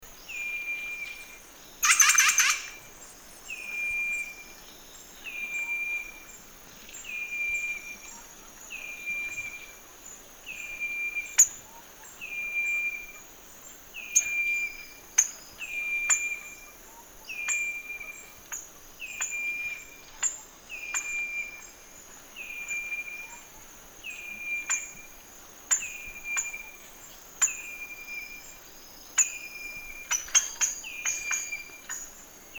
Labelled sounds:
Crimson-bellied Woodpecker (Campephilus haematogaster)
- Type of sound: call
- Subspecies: splendens
- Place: La Union Road, 6.5 km NW of Alto Tambo, Esmeraldas, Ecuador
- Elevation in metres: 650
- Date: 2012-02-21 09:00